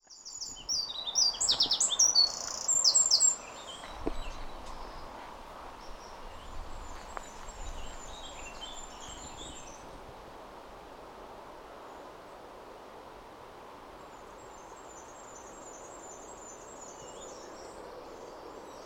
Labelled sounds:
Eurasian Wren (Troglodytes troglodytes)
- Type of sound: song
- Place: Oxford Island, Lough Neagh, Co. Armagh, Northern Ireland, United Kingdom
- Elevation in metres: 10
- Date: 2021-07-05 09:30